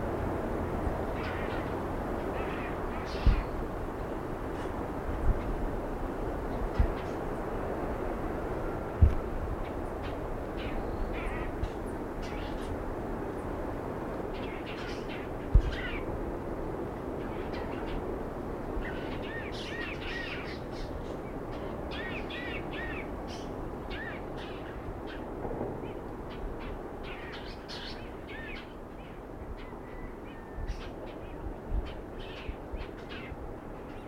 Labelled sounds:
Palmchat (Dulus dominicus)
- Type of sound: call